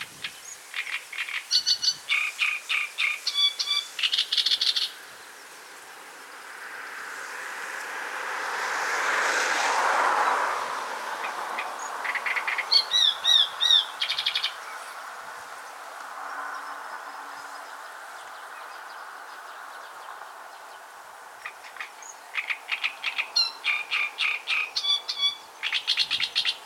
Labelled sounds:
Great Reed Warbler (Acrocephalus arundinaceus)
- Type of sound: song